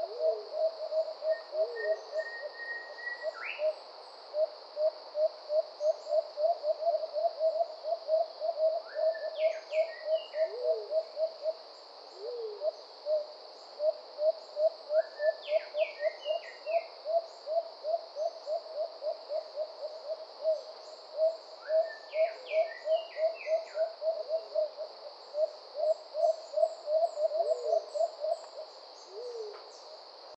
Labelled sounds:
White-eared Brown Dove (Phapitreron leucotis)
- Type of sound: song